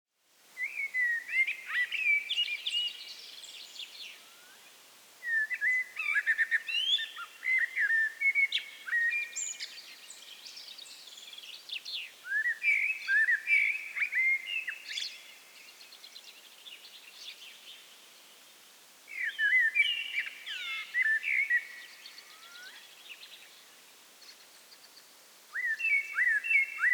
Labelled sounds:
Common Blackbird (Turdus merula)
- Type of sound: song
- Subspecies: aterrimus
- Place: Khakestar, Razavi Khorasan Province, Iran
- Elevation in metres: 1800
- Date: 2022-05-02 13:15